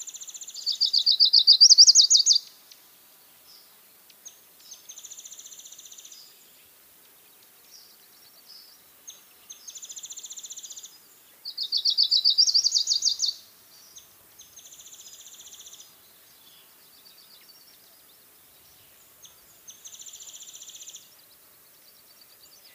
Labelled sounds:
Lucy's Warbler (Leiothlypis luciae)